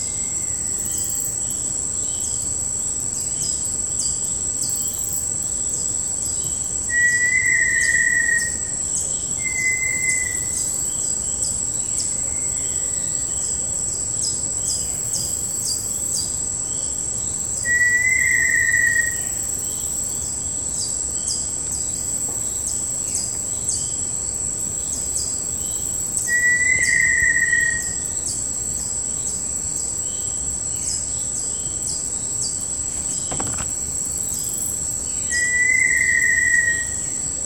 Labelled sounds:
Little Tinamou (Crypturellus soui)
- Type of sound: song